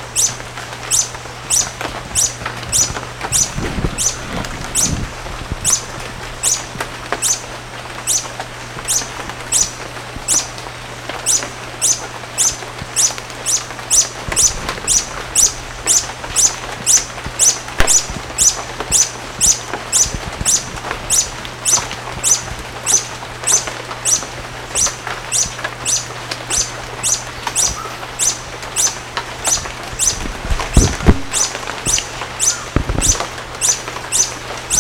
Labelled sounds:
Long-billed Hermit (Phaethornis longirostris)